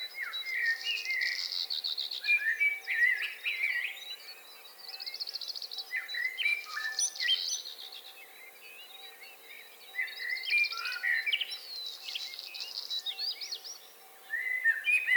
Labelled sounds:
Common Blackbird (Turdus merula)